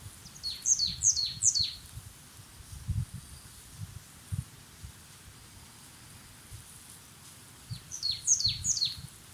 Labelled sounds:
Marsh Tit (Poecile palustris)
- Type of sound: call
- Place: Stubo, Valjevo, Serbia
- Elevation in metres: 550
- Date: 2020-04-03 14:26
- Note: Habitat: oak forest. Recording normalized